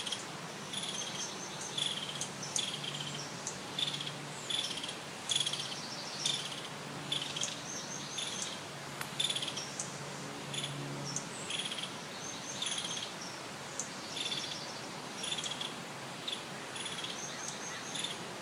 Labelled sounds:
Nuttall's Woodpecker (Dryobates nuttallii)